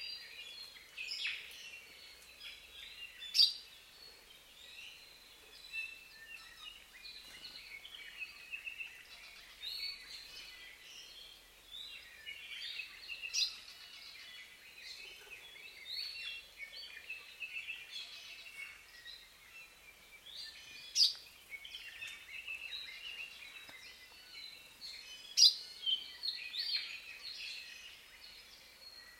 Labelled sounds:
Hawaii Creeper (Loxops mana)
- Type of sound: call